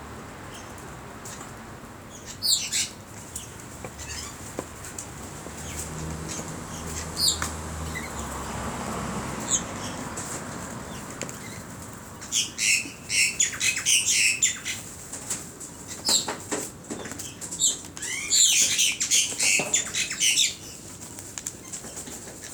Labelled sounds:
Common Myna (Acridotheres tristis)
- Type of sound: song